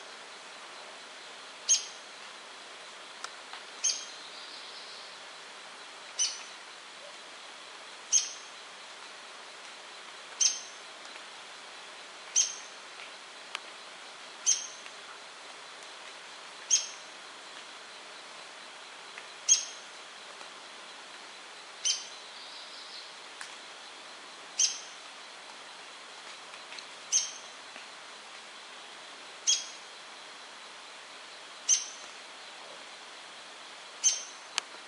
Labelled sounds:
Arizona Woodpecker (Leuconotopicus arizonae)
- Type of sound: call
- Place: Tacámbaro, Michoacán, Mexico
- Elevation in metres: 1500
- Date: 2012-08-24 08:00